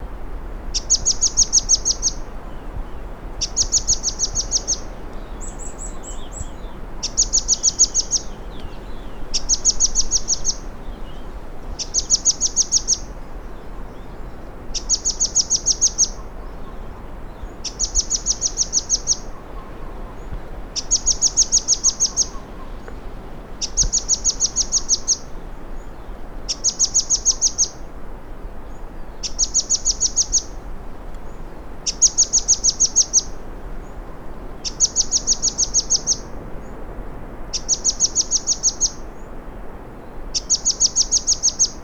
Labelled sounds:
Cryptic Warbler (Cryptosylvicola randrianasoloi)
- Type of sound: song
- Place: Antsirabe, Sambava, Antsiranana Province, Madagascar
- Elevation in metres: 1900
- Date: 2020-10-21 06:14
- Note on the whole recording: By voice, most common bird above Camp 3 in Marojejy